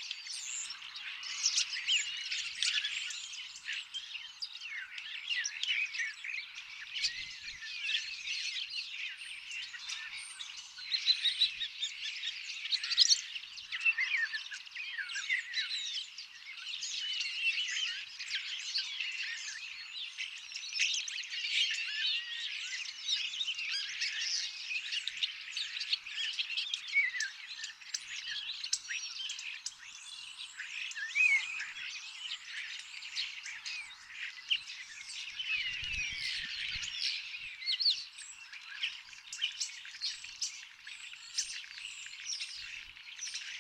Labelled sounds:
Common Starling (Sturnus vulgaris)